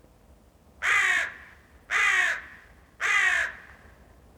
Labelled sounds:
Hooded Crow (Corvus cornix)
- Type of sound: nocturnal flight call
- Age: adult
- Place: Ringsted, Ringsted Municipality, Region Zealand, Denmark
- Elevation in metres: 30
- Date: 2023-04-02 20:50